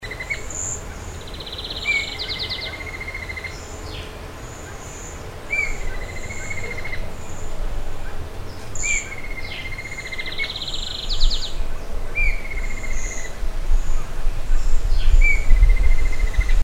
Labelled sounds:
Northern White-fringed Antwren (Formicivora intermedia)
- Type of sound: song
- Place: Parque Nacional Natural Macuira, Colombia
- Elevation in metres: 500
- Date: 2005-07-05 08:00